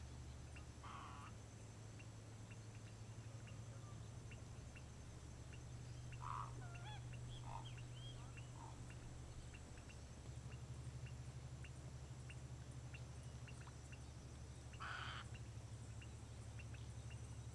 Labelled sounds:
Snowy Egret (Egretta thula)
- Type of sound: flight call
- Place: Santa Ana, Federación, Entre Ríos, Argentina
- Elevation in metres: 30
- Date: 2023-03-26 07:30